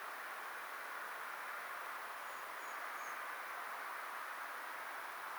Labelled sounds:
Common Blackbird (Turdus merula)
- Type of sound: flight call, nocturnal flight call
- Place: Wijk bij Duurstede, Utrecht, Netherlands
- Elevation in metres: 4
- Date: 2018-11-03 23:05